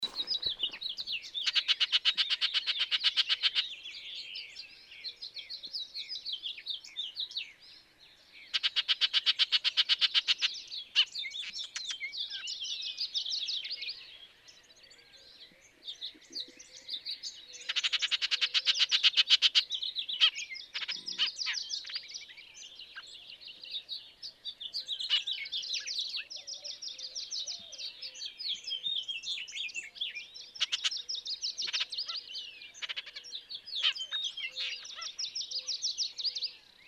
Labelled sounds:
Bullock's Oriole (Icterus bullockii)
- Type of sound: call, dawn song
- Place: Portal, Arizona, United States
- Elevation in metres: 1400
- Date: 2015-05-23 05:05
- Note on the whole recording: some complex dawn song in first third, progressively vocalizing less and preening more, just rattling, then flew off back toward breeding trees (Individual No 1, 3rd recording)